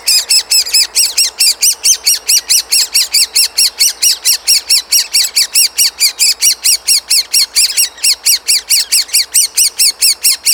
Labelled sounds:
Great Spotted Woodpecker (Dendrocopos major)
- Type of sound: begging call, hatchling or nestling
- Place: Gmina Osieczna, leszczyński, wielkopolskie, Poland
- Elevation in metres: 110
- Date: 2015-05-22 17:00